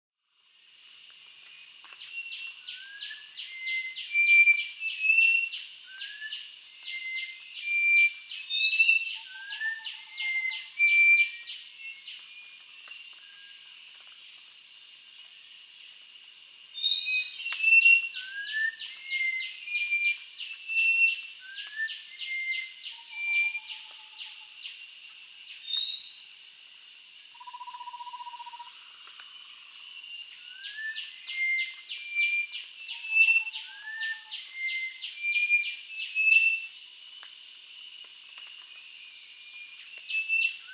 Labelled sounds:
Sooty-capped Babbler (Malacopteron affine)